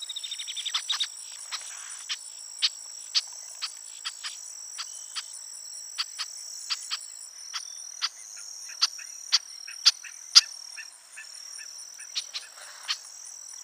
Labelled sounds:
Red-winged Blackbird (Agelaius phoeniceus)
- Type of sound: flight call